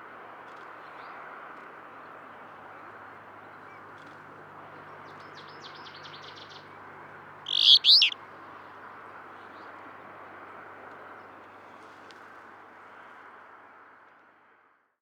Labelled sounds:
Alder Flycatcher (Empidonax alnorum)
- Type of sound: song